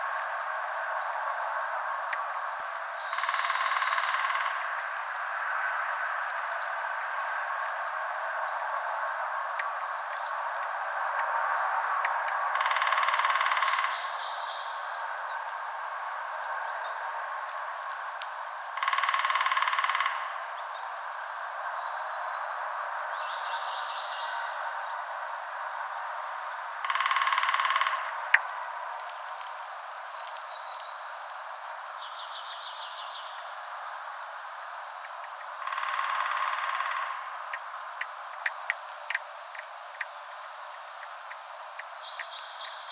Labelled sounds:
Lesser Spotted Woodpecker (Dryobates minor)
- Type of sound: drumming
- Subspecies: kamtschatkensis
- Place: Tankhoy, ca 4 km east along road, wood walk_01, Kabansky District, Buryatiya Republits, Russia, Russian Federation
- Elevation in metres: 473
- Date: 2018-05-31 16:02